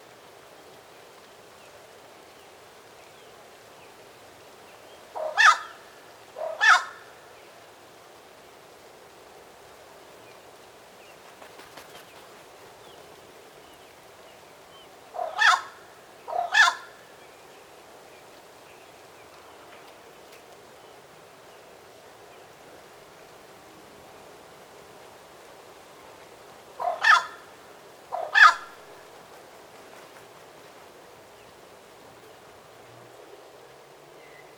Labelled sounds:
American Crow (Corvus brachyrhynchos)
- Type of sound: call